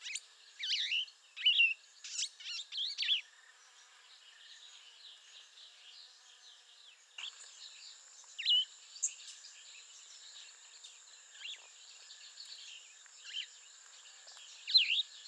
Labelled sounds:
Cassin's Vireo (Vireo cassinii)